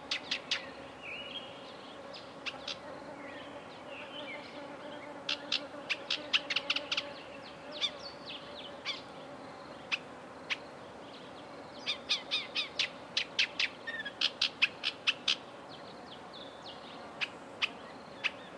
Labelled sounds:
African Reed Warbler (Acrocephalus baeticatus)
- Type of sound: song